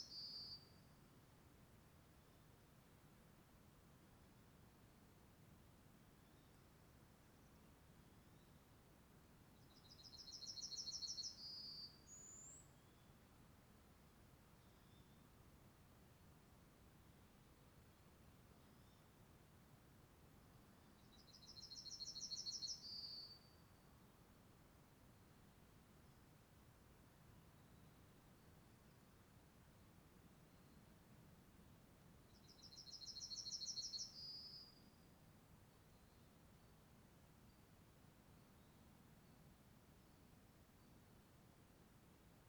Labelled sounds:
Yellowhammer (Emberiza citrinella)
- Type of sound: song